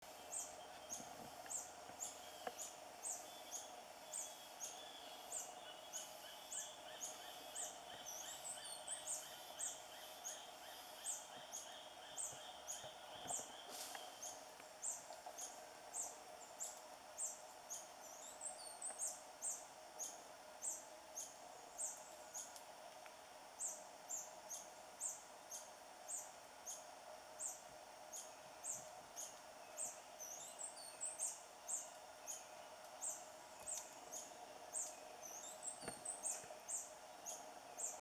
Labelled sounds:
Stripe-throated Hermit (Phaethornis striigularis)
- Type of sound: call
- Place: Hotel Tinamú Birding Nature Reserve, Colombia
- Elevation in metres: 1000
- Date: 2014-10-21 16:30